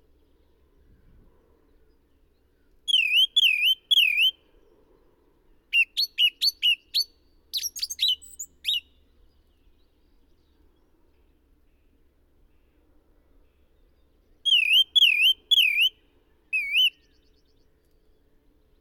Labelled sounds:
Song Thrush (Turdus philomelos)
- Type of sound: song